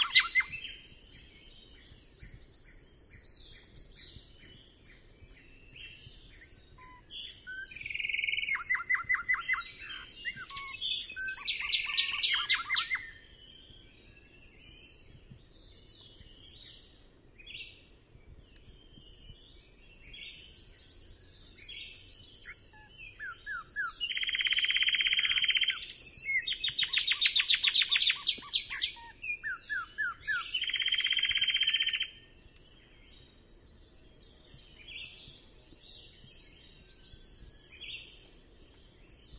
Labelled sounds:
Sepia-brown Wren (Cinnycerthia olivascens)
- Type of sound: song